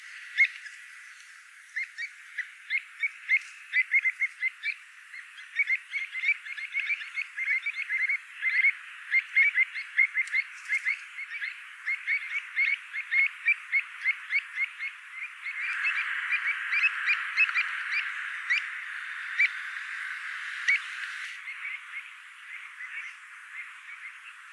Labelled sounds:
Pied Avocet (Recurvirostra avosetta)
- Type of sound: flight call
- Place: Hyères, Var, Provence-Alpes-Côte d'Azur, France
- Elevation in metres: 0
- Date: 2017-03-15 07:00